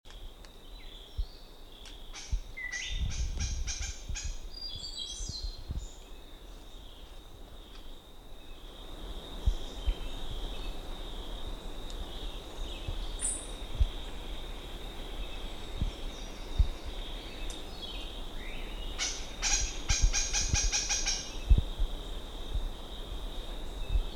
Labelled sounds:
Lineated Foliage-gleaner (Syndactyla subalaris)
- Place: SFF Otún Quimbaya, vereda La Suiza, Colombia
- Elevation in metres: 1950
- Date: 2001-07-04